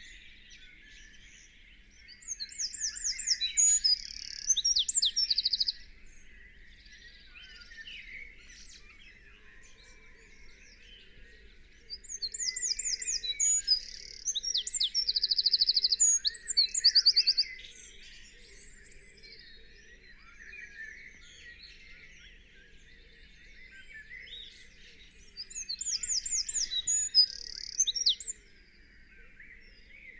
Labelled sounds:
Eurasian Wren (Troglodytes troglodytes)
- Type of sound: song